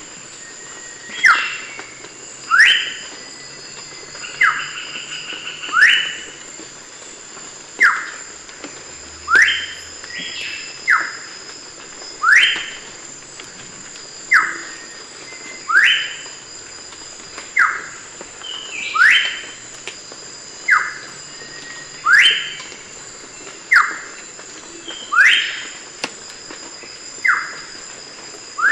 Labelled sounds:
Black-sided Robin (Poecilodryas hypoleuca)
- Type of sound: song